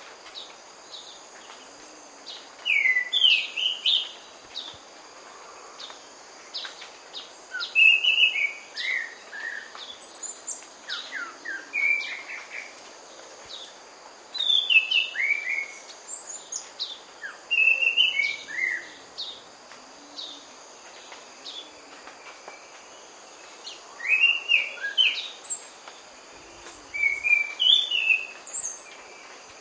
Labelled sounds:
Orange-sided Thrush (Geokichla peronii)